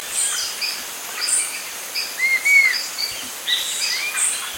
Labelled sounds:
Yellow-crowned Tyrannulet (Tyrannulus elatus)
- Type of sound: song
- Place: Kourou, Guatemala, French Guiana
- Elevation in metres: 10
- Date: 2019-03-14 13:30